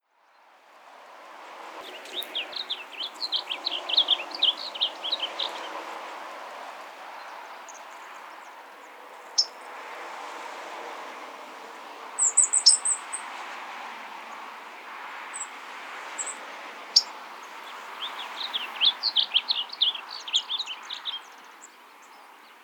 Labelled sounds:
Blue Grosbeak (Passerina caerulea)
- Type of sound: call, song
- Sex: male
- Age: adult
- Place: South Bay Blvd Mountain Bike Trails (near Morro Bay), San Luis Obispo County, California, United States
- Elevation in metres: 0
- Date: 2022-05-13 16:18
- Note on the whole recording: "Pink" call also heard. (Röde Video Mic ME, iPhone 11 Voice Record Pro, 96 kHz, 24 bit rate)